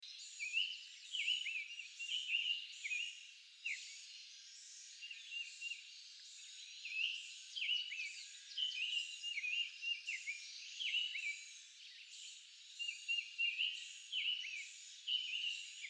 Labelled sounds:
Summer Tanager (Piranga rubra)
- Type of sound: song
- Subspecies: rubra
- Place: McCormack Lake, Mark Twain NF, MO, United States
- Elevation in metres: 180
- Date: 2023-05-23 05:20